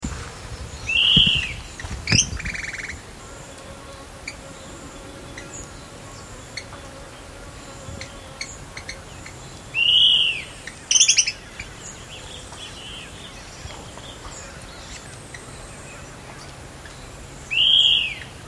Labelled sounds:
Yellow-bellied Elaenia (Elaenia flavogaster)
- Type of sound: call
- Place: Aguadulce, Cocle Province, Panama
- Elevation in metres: 20
- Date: 2007-06-12 11:00